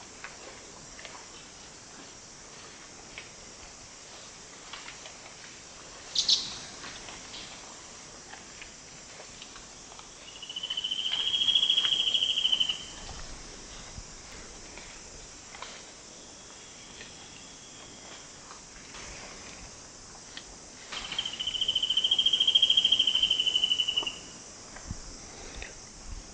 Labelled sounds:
Spot-winged Antbird (Myrmelastes leucostigma)
- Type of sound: song